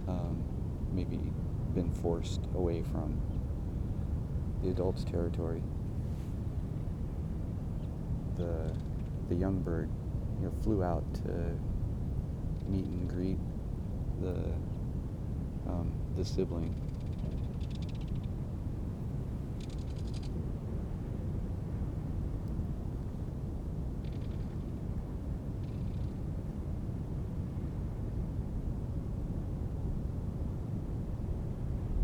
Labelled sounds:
Belted Kingfisher (Megaceryle alcyon)